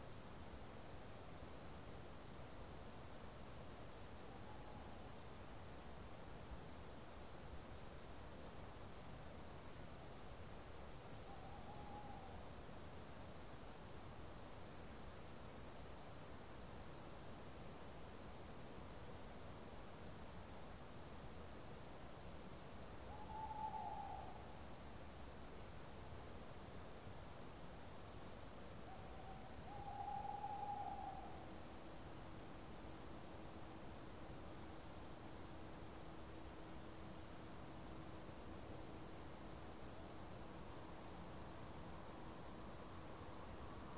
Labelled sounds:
Tawny Owl (Strix aluco)
- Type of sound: song